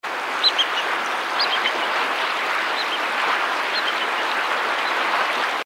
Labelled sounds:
Ibisbill (Ibidorhyncha struthersii)
- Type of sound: call
- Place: Jakar, Bumthang, Bhutan
- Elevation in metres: 2600
- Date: 2012-11-15 09:30
- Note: A pair of birds taking flight down the river. Filtered for water noise